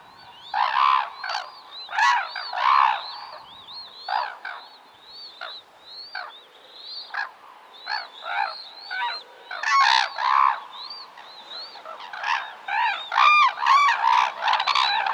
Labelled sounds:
Red-crowned Crane (Grus japonensis)
- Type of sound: begging call, call
- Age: adult, juvenile
- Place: Tsurumidai, Japan
- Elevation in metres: 40
- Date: 2023-12-13 15:00